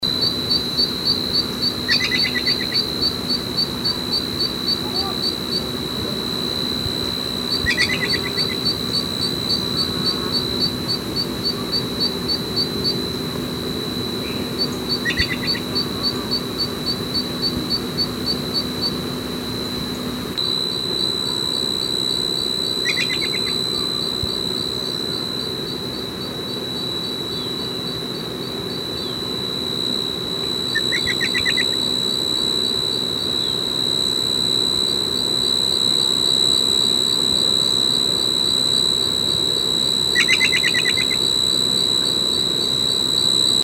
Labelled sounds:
Olive-backed Woodcreeper (Xiphorhynchus triangularis)
- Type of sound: call
- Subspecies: triangularis
- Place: Zamora-Chinchipe: Chinapinza at 1700 m, Ecuador
- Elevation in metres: 1700
- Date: 1990-09-18 18:03